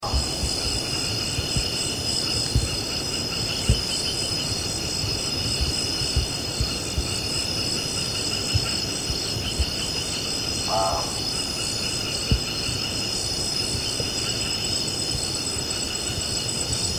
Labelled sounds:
Biak Scops Owl (Otus beccarii)
- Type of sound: song
- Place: Sansundi, Biak, Papua, Indonesia
- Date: 1997-01-13 20:39